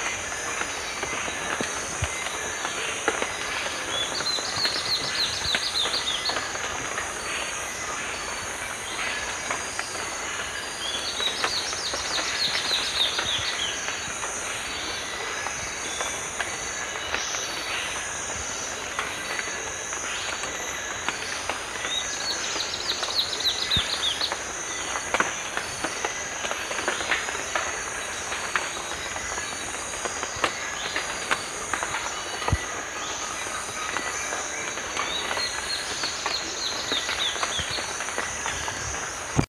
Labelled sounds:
Spot-backed Antbird (Hylophylax naevius)
- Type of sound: song